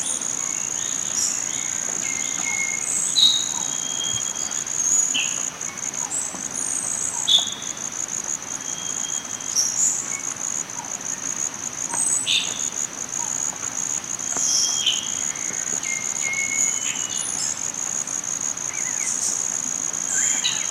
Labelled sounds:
Makira Thrush (Zoothera margaretae)
- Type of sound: song